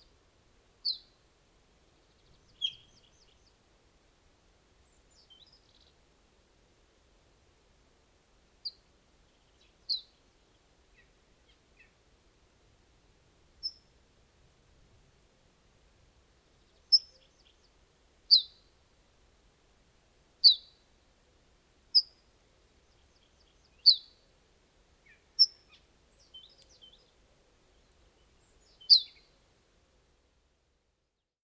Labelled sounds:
Ortolan Bunting (Emberiza hortulana)
- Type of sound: call